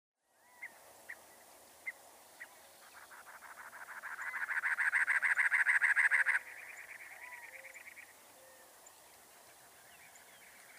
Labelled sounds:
Cactus Wren (Campylorhynchus brunneicapillus)
- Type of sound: song
- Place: Stateline Road, near Portal, Arizona, United States
- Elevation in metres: 1300
- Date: 2015-03-30 08:31
- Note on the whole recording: singing from the top of mesquite